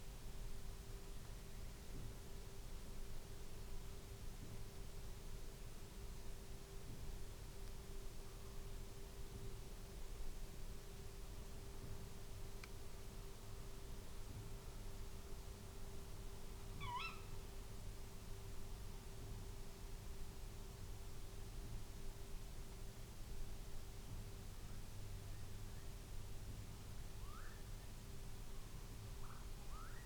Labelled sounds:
Tawny Owl (Strix aluco)
- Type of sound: call